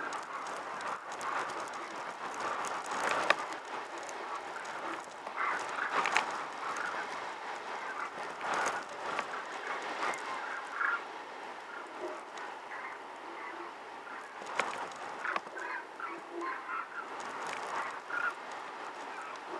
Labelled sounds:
Demoiselle Crane (Grus virgo)
- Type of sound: nocturnal flight call